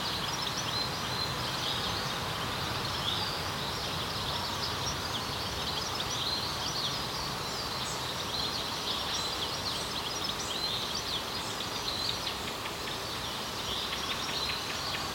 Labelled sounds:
Northern Goshawk (Accipiter gentilis)